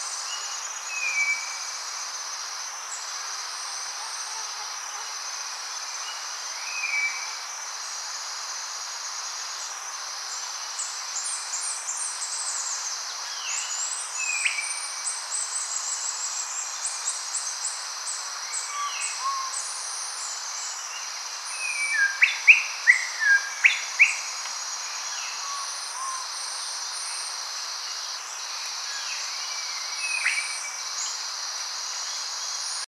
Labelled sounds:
Philippine Fairy-bluebird (Irena cyanogastra)
- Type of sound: song